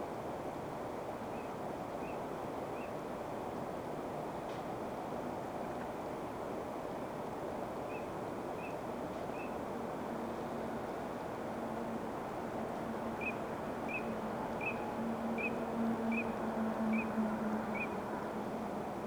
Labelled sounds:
Eurasian Teal (Anas crecca)
- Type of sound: nocturnal flight call
- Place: Arrondissement de Meaux (near Mouroux), Seine-et-Marne, Île-de-France, France
- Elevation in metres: 110
- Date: 2024-03-04 03:22